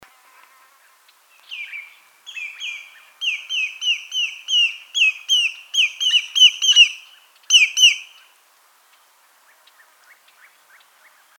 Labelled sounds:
Common Redshank (Tringa totanus)
- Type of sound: flight call
- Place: Nahud, Al Birk mangroves, Aseer Province, Saudi Arabia
- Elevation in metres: 0
- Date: 2021-12-07 08:56